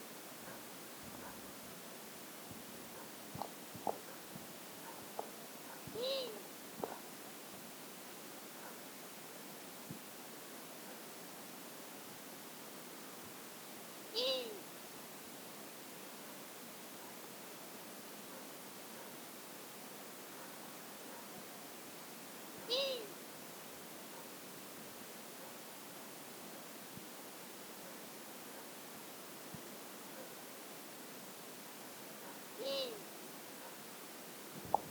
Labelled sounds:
Long-eared Owl (Asio otus)
- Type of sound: call